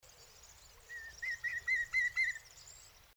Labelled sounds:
Iberian Green Woodpecker (Picus sharpei)
- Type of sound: song
- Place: Alto Guadalquivir (near Villafranca de Córdoba), Córdoba, Andalucía, Spain
- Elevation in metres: 170
- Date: 2018-03-22